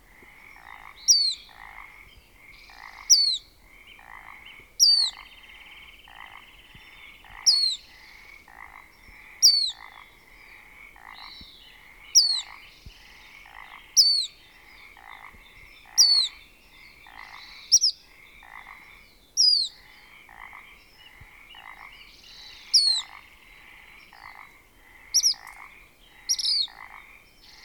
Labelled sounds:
Black Phoebe (Sayornis nigricans)
- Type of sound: call